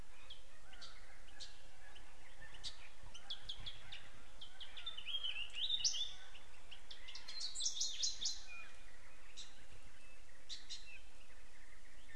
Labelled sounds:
Weebill (Smicrornis brevirostris)
- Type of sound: call, duet, song
- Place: TFM12, Kakadu, West Arnhem Shire, Northern Territory, Australia
- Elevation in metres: 40
- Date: 2018-06-02 6:50
- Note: Nice set of songs and variety of notes